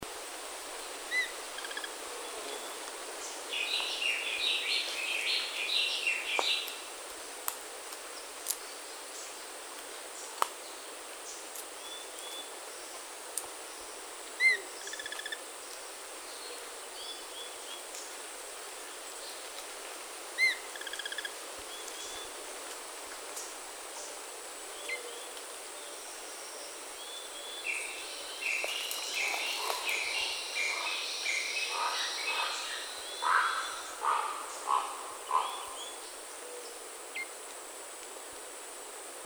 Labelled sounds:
Northern White-fringed Antwren (Formicivora intermedia)
- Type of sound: call
- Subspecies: intermedia
- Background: Cocoi Heron (Ardea cocoi)
- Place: Hato Pinero, Cojedes, Venezuela
- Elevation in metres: 70
- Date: 2008-01-25 10:15
- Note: Calls from a female-plumaged bird while foraging (gleaning from leaves). Switched tail from side to side